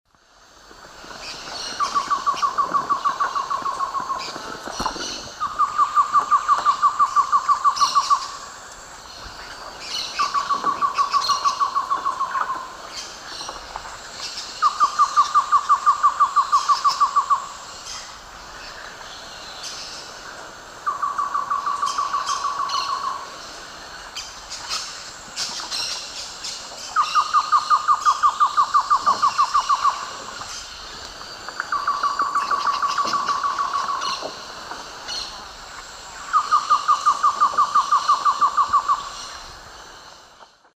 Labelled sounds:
Cocha Antshrike (Thamnophilus praecox)
- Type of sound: song
- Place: Sucumbíos: Imuyacocha (Lagartococha), Ecuador
- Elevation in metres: 190
- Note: Moore et al. 2013: Bird Sounds of Ecuador DVD 2 pairs